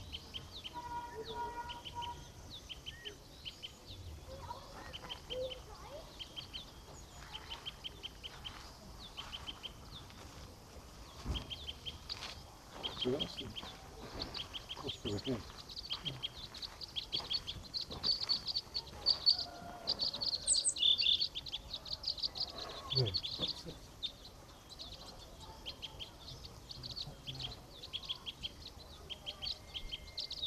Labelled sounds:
Red Crossbill (Loxia curvirostra)
- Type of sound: call